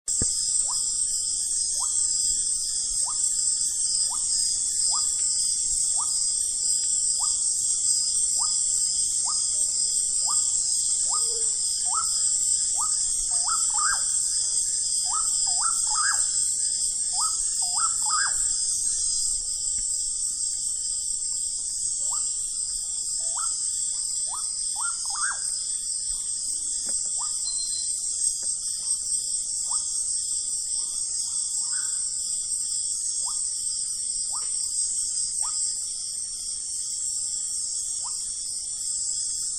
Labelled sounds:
Pauraque (Nyctidromus albicollis)
- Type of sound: song
- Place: Orellana, Ecuador
- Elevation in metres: 240
- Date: 2012-12-19 18:30